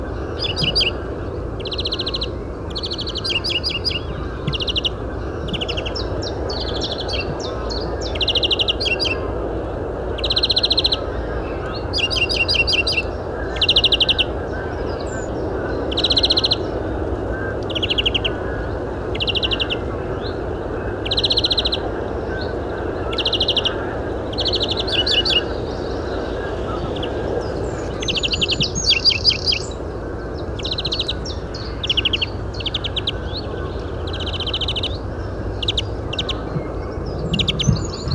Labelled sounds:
European Greenfinch (Chloris chloris)
- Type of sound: song
- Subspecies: chloris
- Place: Lexmond, Vijfheerenlanden, Utrecht, Netherlands
- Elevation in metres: 0
- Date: 2021-04-09 08:30